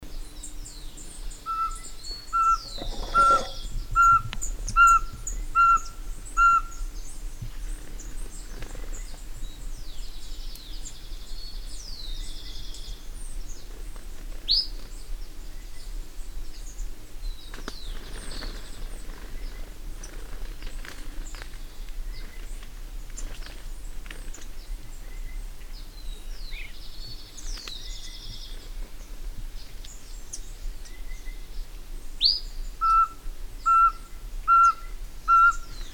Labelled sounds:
Yungas Pygmy Owl (Glaucidium bolivianum)
- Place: Chucho Acha, Peru
- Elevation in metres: 3050
- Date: 2007-05-28